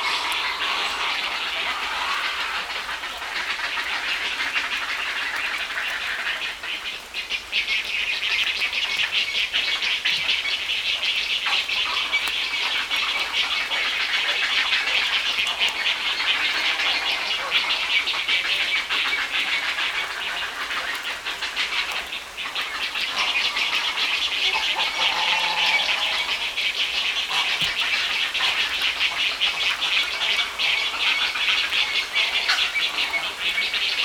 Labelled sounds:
Grey Heron (Ardea cinerea)